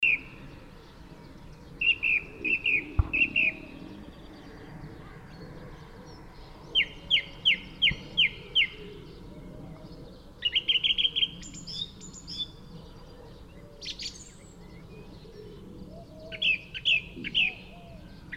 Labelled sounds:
Song Thrush (Turdus philomelos)
- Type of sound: song
- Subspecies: clarkei
- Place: Ryedale District, (near Helperthorpe), North Yorkshire, England, United Kingdom
- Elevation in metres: 70
- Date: 2020-03-22 06:09